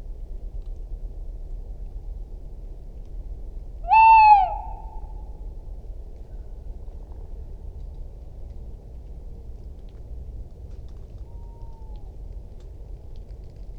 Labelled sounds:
Tawny Owl (Strix aluco)
- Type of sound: song